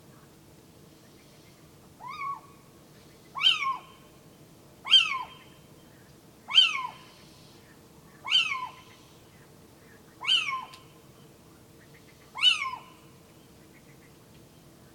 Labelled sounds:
Little Owl (Athene noctua)
- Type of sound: song
- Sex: male
- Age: adult
- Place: Coudray, Mayenne, Pays de la Loire, France
- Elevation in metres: 70
- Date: 2021-06-24 00:00